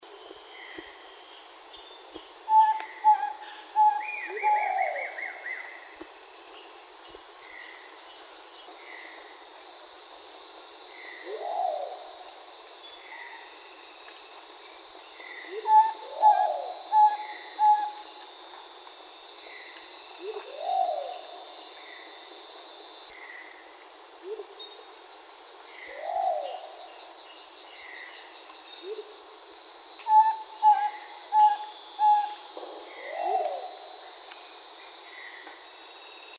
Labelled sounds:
Alta Floresta Antpitta (Hylopezus whittakeri)
- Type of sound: song
- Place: Itaituba, Para, Brazil
- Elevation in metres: 70
- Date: 2012-10-10 08:00